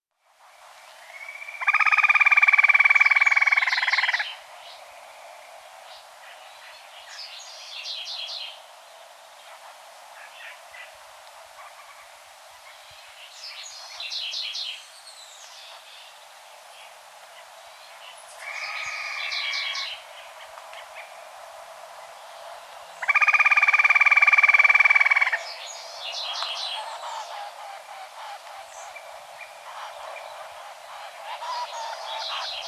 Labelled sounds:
Andean Flicker (Colaptes rupicola)
- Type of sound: song
- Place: Cajamarca area, Cajamarca, Peru
- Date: 2008-01-11 08:00
- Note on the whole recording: ID certainty 100%. (Archiv. tape 528 side A track 120 seq. A)